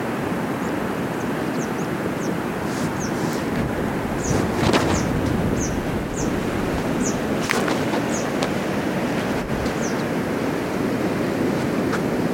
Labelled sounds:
Eastern Yellow Wagtail (Motacilla tschutschensis)
- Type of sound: flight call
- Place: Skagen: Grenen, Sandormen-Track (Nordjylland, Denmark), Denmark
- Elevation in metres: 1
- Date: 2023-09-29 12:00